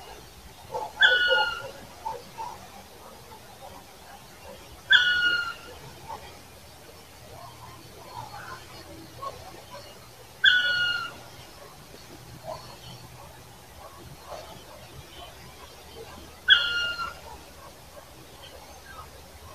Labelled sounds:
Black Woodpecker (Dryocopus martius)